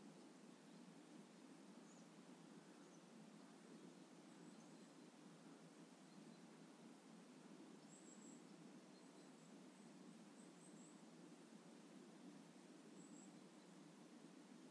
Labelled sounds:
Goldcrest (Regulus regulus)
- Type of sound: call